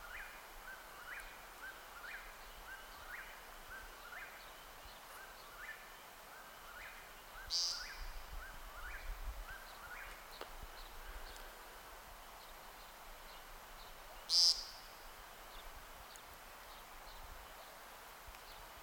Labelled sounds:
American Woodcock (Scolopax minor)